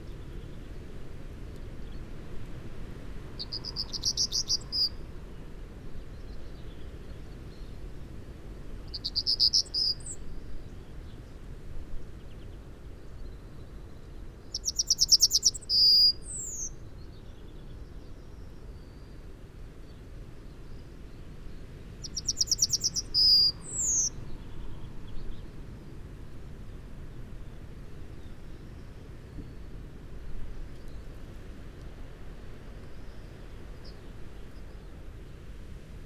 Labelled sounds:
Yellowhammer (Emberiza citrinella)
- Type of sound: song